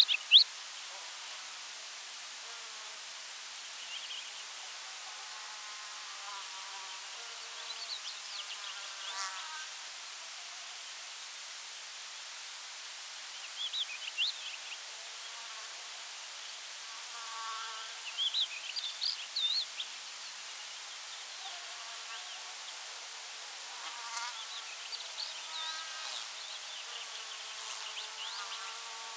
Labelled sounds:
Thekla's Lark (Galerida theklae)